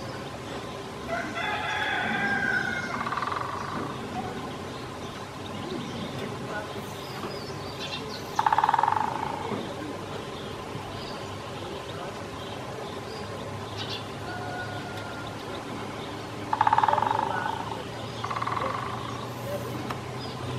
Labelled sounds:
Syrian Woodpecker (Dendrocopos syriacus)
- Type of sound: drumming